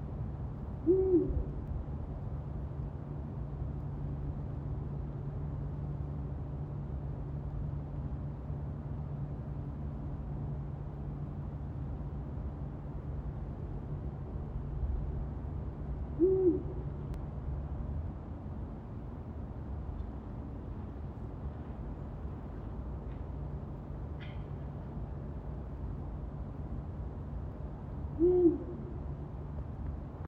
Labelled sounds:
Eurasian Eagle-Owl (Bubo bubo)
- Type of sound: call